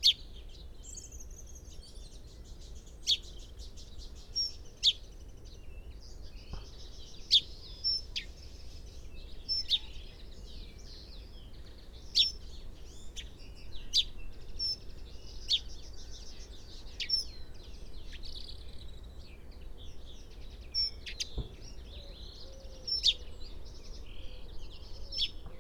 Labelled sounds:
Eurasian Tree Sparrow (Passer montanus)
- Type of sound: call